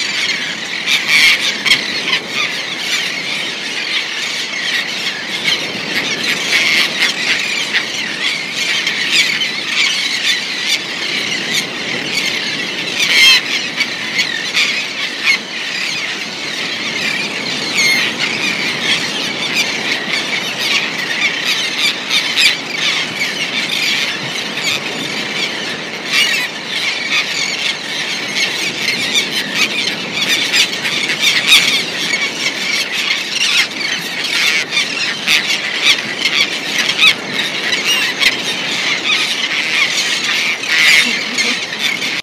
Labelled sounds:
Royal Tern (Thalasseus maximus)